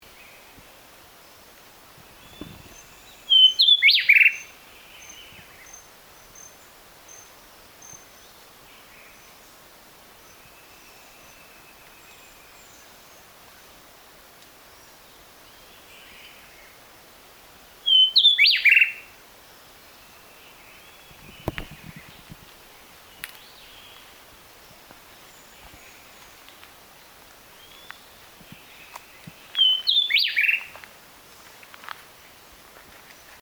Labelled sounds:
Speckle-breasted Wren (Pheugopedius sclateri)
- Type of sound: song
- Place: Colibri Trail, Rio Ayampe Reserve, Manabí Province, Ecuador
- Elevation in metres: 30
- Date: 2017-12-10 09:00
- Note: About 10ft away in viny tangle on edge of dry forest